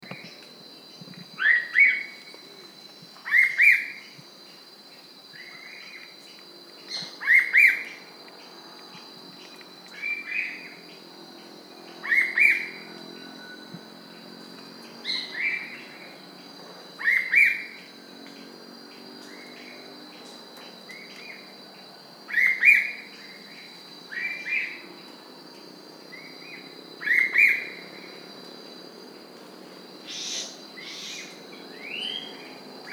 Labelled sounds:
Ornate Pitta (Pitta concinna)
- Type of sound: call, song
- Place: FLores: near Puarlolo Telecom Station, Indonesia
- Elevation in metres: 950
- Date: 2012-08-15 08:25
- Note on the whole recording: At least three birds "singing" on this track - the two nearest birds have distinctly different sounding songs that might indicate a pair. There are also a few call notes on this track